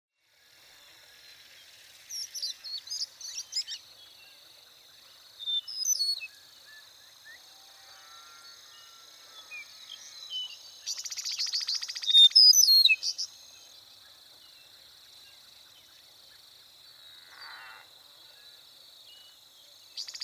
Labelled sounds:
Eastern Meadowlark (Sturnella magna)
- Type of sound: call, flight song, song
- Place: River Lakes Conservation Area near Viera, Brevard Co, Florida, United States
- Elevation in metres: 0
- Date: 2014-03-01 08:06
- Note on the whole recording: flight song at beginning, close to 1/2 dozen meadowlarks vocalizing ranch grasslands